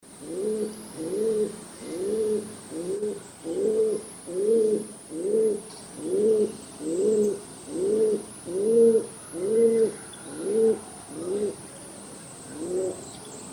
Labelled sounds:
Rock Dove (Columba livia)
- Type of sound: call
- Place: New Vadde, Vasco-da-gama, South Goa, Goa, India
- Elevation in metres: 40
- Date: 2014-09-07 17:00